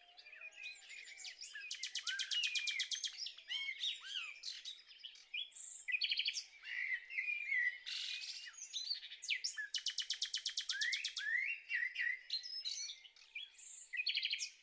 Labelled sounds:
Common Blackbird (Turdus merula)